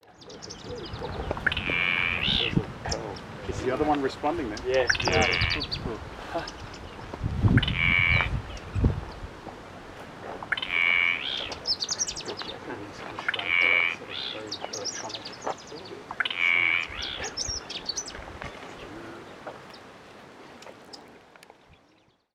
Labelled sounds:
Red-naped Bushshrike (Laniarius ruficeps)
- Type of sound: song
- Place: Ethiopia Rte. C80 (near Chumba), Borena, Oromia, Ethiopia
- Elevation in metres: 1500
- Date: 2018-12-05 13:42
- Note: Decent recording, but there is talking throughout